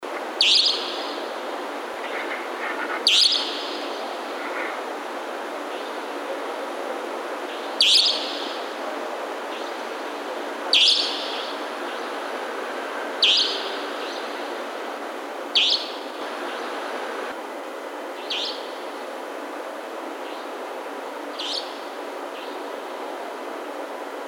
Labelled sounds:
Savanna Nightjar (Caprimulgus affinis)
- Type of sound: flight call, song
- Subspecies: stictomus
- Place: Taitung City, Taitung County, Taiwan
- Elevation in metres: 20
- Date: 2014-05-05 23:27